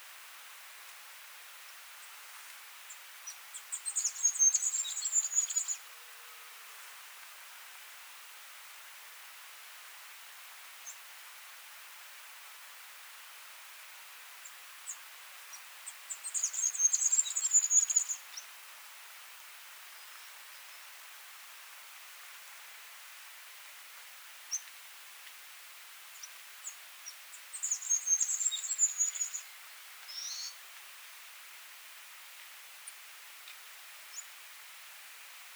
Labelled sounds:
Masked Flowerpiercer (Diglossa cyanea)